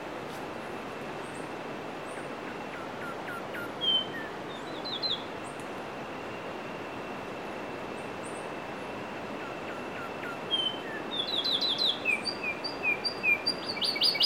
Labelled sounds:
Sepia-brown Wren (Cinnycerthia olivascens)
- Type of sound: song